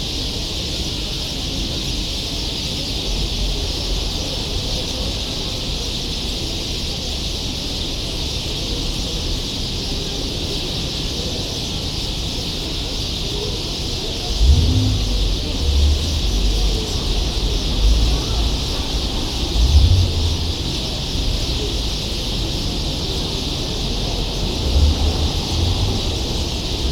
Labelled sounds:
House Sparrow (Passer domesticus)
- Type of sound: song